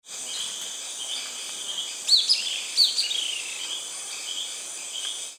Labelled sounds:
Round-tailed Manakin (Ceratopipra chloromeros)
- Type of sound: call
- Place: Pantiacolla Lodge, Madre de Dios, Peru
- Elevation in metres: 420
- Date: 2019-09-27 15:23